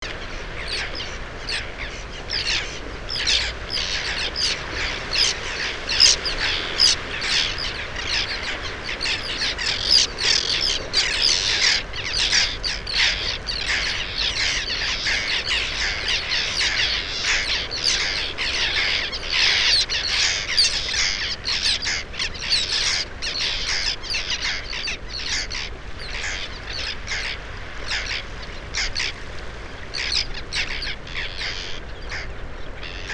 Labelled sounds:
White-fronted Tern (Sterna striata)
- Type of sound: call
- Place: Foxton Beach, Horowhenua District, Manawatu-Wanganui, New Zealand
- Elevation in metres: 0
- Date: 2013-10-08 14:00